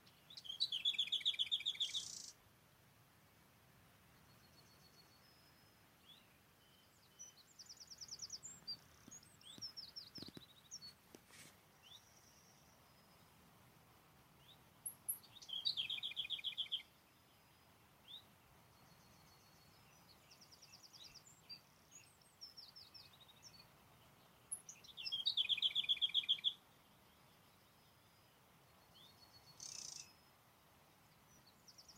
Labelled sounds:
Lesser Whitethroat (Curruca curruca)
- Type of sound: song